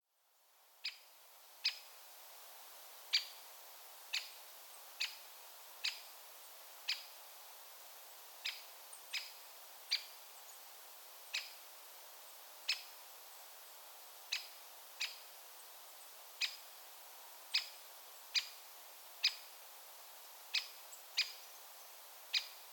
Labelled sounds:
Great Spotted Woodpecker (Dendrocopos major)
- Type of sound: call
- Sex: male
- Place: Hällögern; Västerbotten, Sweden
- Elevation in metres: 0
- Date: 2020-10-01 11:00